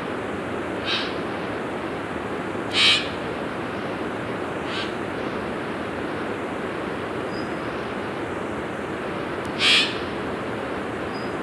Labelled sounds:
Black-collared Jay (Cyanolyca armillata)
- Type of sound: call